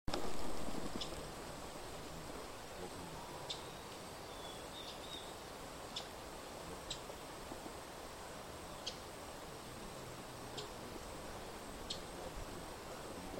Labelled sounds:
Green-backed Honeyeater (Glycichaera fallax)
- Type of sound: call
- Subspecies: fallax
- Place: Varirata NP picnic site, Kairuku-Hiri, Central Province, Papua New Guinea
- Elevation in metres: 750
- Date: 2014-07-20 12:00
- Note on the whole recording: Two birds were again feeding in the ripe figs, giving this low dry "tip" call continually; Also here yesterday (1) and 3 weeks ago